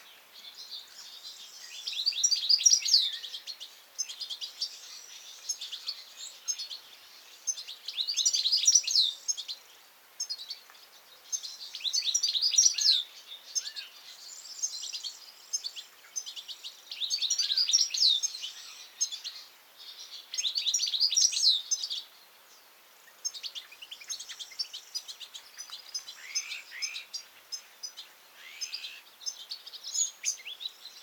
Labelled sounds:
European Goldfinch (Carduelis carduelis)